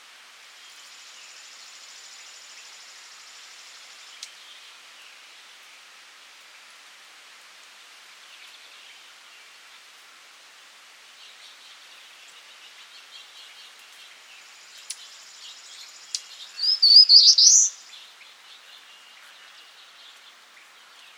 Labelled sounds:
Black-throated Blue Warbler (Setophaga caerulescens)